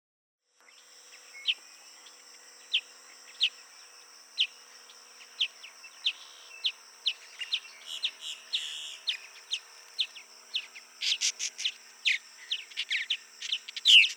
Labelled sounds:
Purple Martin (Progne subis)
- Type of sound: call
- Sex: female, male
- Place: Viera Wetlands, Florida, United States
- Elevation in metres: 10
- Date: 2013-06-27 06:35
- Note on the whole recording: -males and females calling -about a dozen birds perched on dead tree over marsh